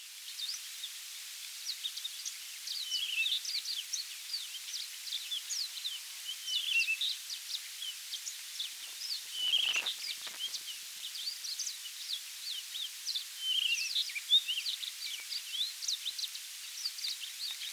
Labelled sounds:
White-rumped Seedeater (Crithagra leucopygia)
- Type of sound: song
- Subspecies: riggenbachi
- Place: Réserve de faune de Ndiael, Saint-Louis, Senegal
- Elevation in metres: 10
- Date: 2014-05-10 11:00
- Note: Black Scrub-Robin singing quite prominently nearby; wind noise partially filtered out